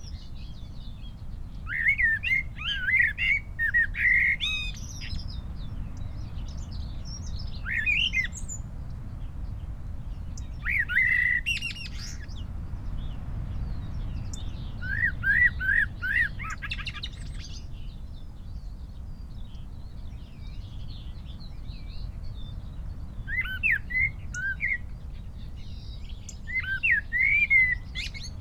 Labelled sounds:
Common Blackbird (Turdus merula)
- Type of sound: song